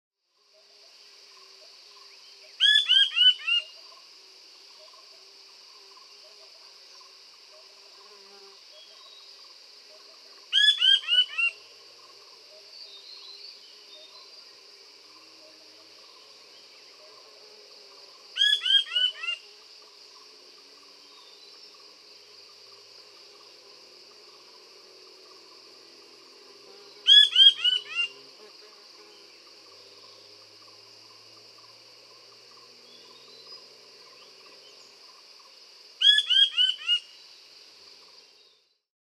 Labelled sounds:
Crimson-winged Woodpecker (Picus puniceus)
- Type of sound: call
- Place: Base of new road to Fraser's Hill. The Gap, Pahang, Malaysia
- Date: 2014-05-28 08:00